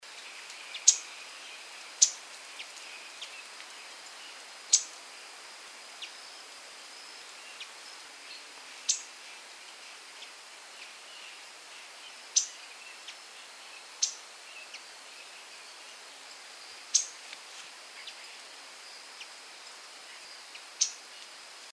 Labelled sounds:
Black-goggled Tanager (Trichothraupis melanops)
- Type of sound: call
- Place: Achira, Samaipata, Santa Cruz, Bolivia
- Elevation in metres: 1830
- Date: 2021-02-18 16:03
- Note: DCB 820-16-d